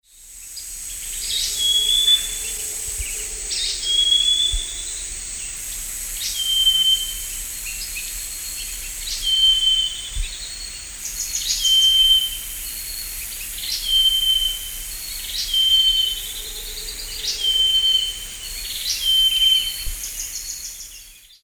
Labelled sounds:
Tawny-crowned Greenlet (Tunchiornis ochraceiceps)
- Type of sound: song
- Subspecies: bulunensis
- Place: Esmeraldas: Playa de Oro, village and vicinity, Río Santiago, Ecuador
- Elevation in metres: 70
- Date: 1997-08-04